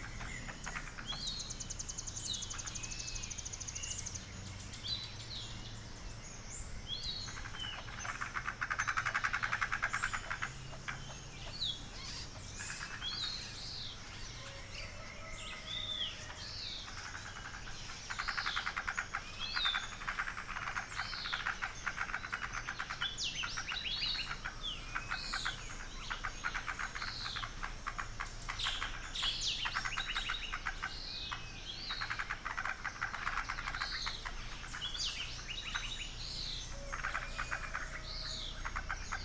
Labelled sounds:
Chestnut-headed Oropendola (Psarocolius wagleri)